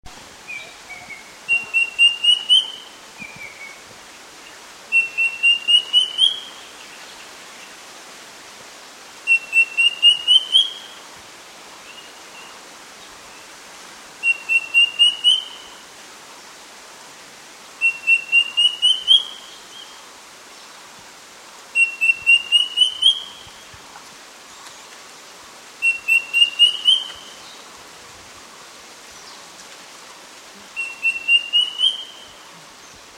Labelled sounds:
Fork-tailed Drongo-Cuckoo (Surniculus dicruroides)
- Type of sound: call
- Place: Below Bompu Camp Eagles Nest at 1200 m, India
- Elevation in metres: 1300
- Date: 2013-04-06 10:30